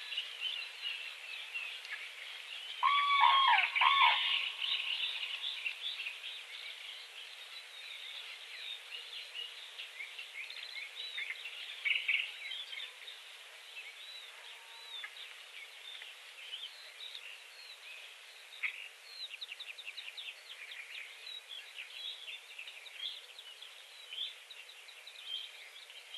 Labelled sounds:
Common Crane (Grus grus)